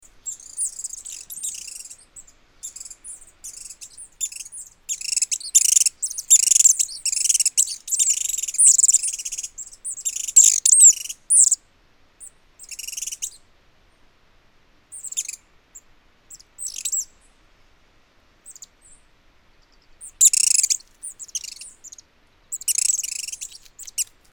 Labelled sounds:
Unstreaked Tit-Tyrant (Uromyias agraphia)
- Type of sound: call
- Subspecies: agraphia
- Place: Carrizales, Abra Malaga Area, Cusco, Peru
- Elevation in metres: 3500
- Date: 2011-03-24 08:30
- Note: vocalizations from three birds in response to playback